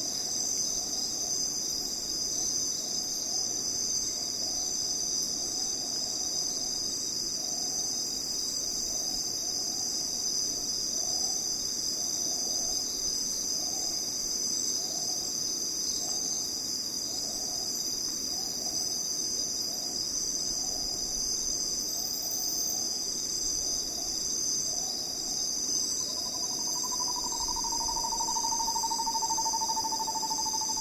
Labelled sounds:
Foothill Screech Owl (Megascops roraimae)
- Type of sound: song